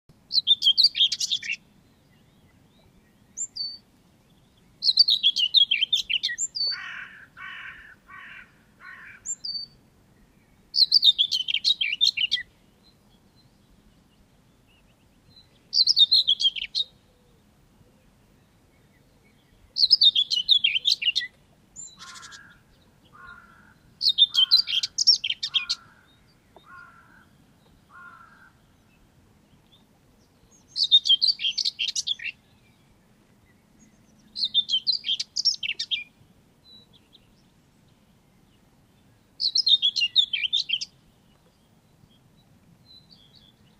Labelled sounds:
Common Whitethroat (Curruca communis)
- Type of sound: song
- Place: Oder-Spree (near Spreenhagen), Brandenburg, Germany
- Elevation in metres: 40
- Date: 2019-05-05 07:11